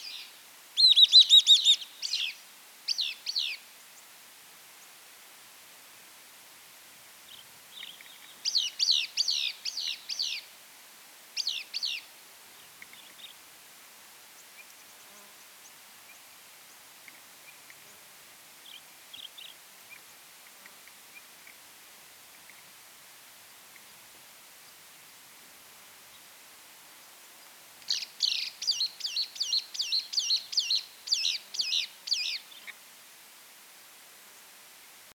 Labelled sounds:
Cape Rockjumper (Chaetops frenatus)